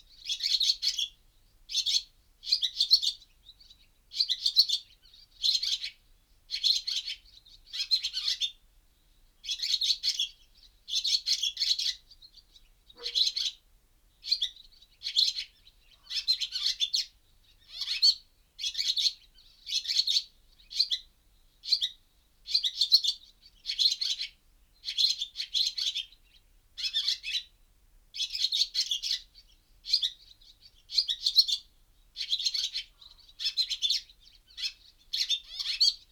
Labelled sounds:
Barn Swallow (Hirundo rustica)
- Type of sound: song